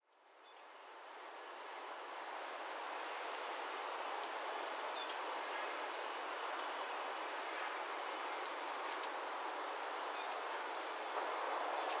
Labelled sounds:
Long-tailed Tit (Aegithalos caudatus)
- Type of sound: call
- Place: Gemeinde Koblach (near Koblach), Feldkirch District, Vorarlberg, Austria
- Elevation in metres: 420
- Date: 2022-09-01 11:00
- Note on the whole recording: a flock in shrubs